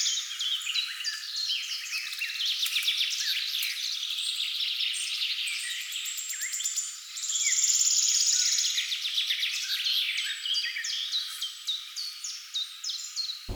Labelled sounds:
Wood Warbler (Phylloscopus sibilatrix)
- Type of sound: song